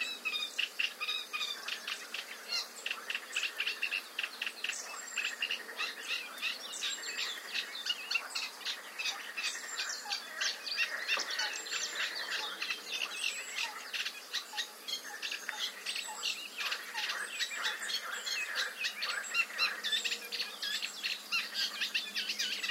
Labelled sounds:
Eurasian Reed Warbler (Acrocephalus scirpaceus)
- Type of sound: song